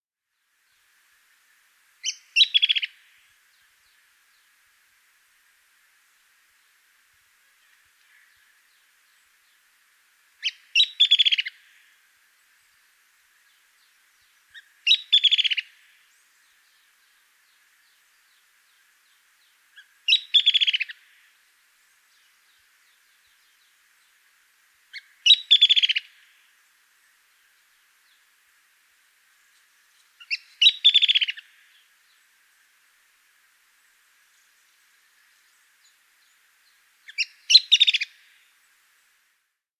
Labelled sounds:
Creamy-crested Spinetail (Cranioleuca albicapilla)
- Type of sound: song
- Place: Apaya-Andamarca road, Junín, Peru
- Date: 2008-08-05 15:05
- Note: ID certainty 100%. (Archiv. tape 537 side A track 144 seq. A)